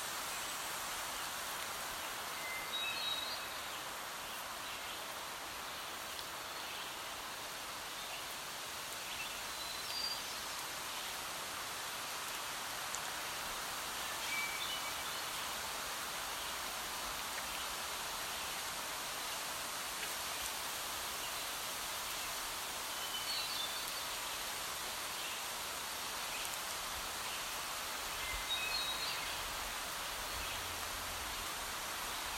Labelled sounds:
Hermit Thrush (Catharus guttatus)
- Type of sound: song